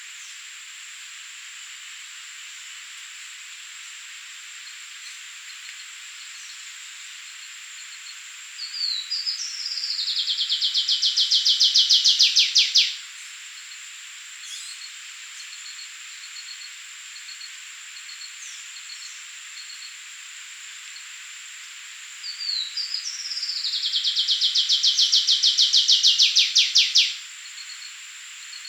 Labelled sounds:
Buff-rumped Warbler (Myiothlypis fulvicauda)
- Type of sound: song